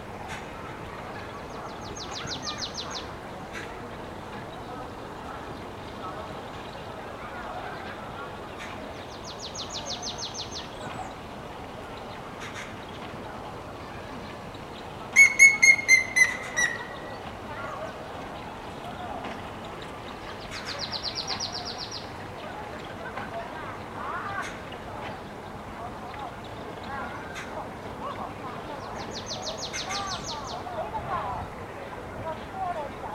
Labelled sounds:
Grey-headed Woodpecker (Picus canus)